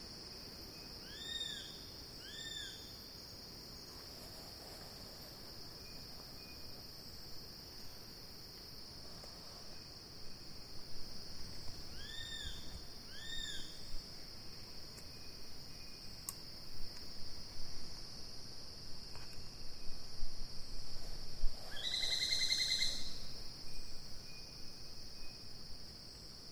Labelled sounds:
Spangled Drongo (Dicrurus bracteatus)
- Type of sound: call
- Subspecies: morotensis
- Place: East Morotai, Morotai Island, North Maluku, Indonesia
- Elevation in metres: 600
- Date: 2014-07-06 07:10
- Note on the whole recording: Same bird as XC195349, in primary forest